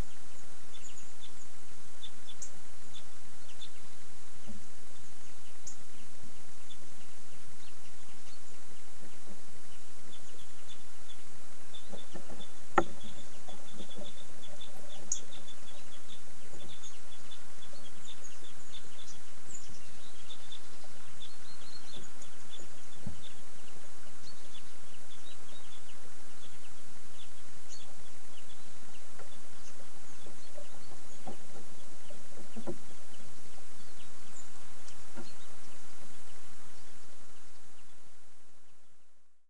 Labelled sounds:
Parrot Crossbill (Loxia pytyopsittacus)